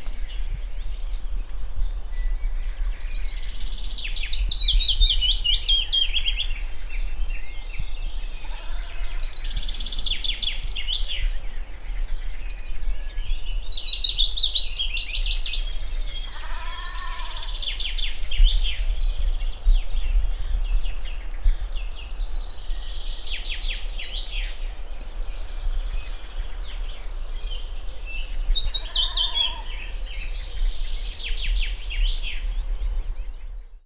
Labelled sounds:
Willow Warbler (Phylloscopus trochilus)
- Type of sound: song